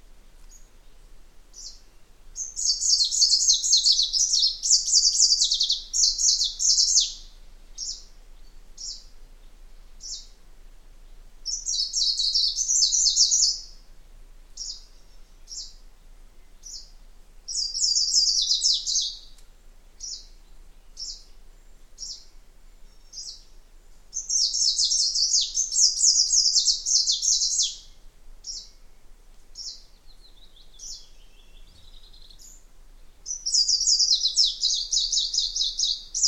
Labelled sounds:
Greenish Warbler (Phylloscopus trochiloides)
- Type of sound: song